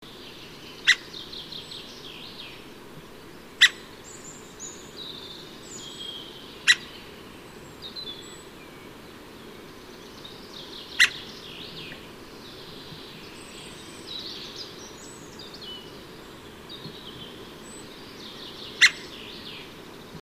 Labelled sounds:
Eurasian Three-toed Woodpecker (Picoides tridactylus)
- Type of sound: call
- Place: Habkern BE, Switzerland
- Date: 2007-07-03